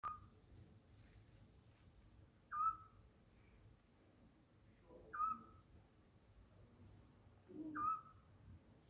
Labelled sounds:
Eurasian Scops Owl (Otus scops)
- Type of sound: call
- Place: Garlenda, Provincia di Savona, Liguria, Italy
- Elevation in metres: 100
- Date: 2019-07-30 22:00
- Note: Hear this every night, there are at least two of them